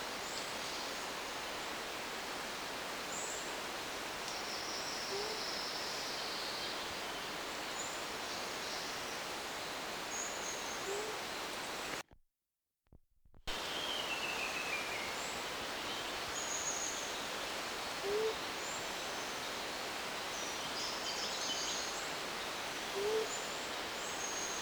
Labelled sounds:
Scaly Ground Roller (Geobiastes squamiger)
- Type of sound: song